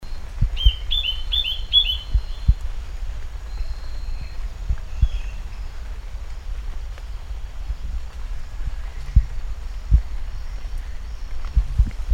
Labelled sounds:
Willis's Antbird (Cercomacroides laeta)
- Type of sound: song
- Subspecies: laeta
- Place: Parque Ecológico de Gunma, Santa Bárbara do Pará, Para, Brazil
- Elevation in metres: 30
- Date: 2010-02-12 08:20